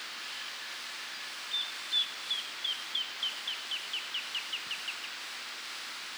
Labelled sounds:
Greater Thornbird (Phacellodomus ruber)
- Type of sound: song
- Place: Fazenda Rio Negro, Rio Negro, Aquidauana, Mato Grosso do Sul, Brazil
- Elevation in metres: 115
- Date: 1999-06-01 7:41